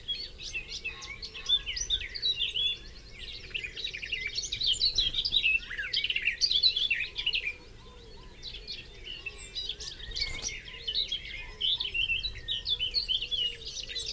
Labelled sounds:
Garden Warbler (Sylvia borin)
- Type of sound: song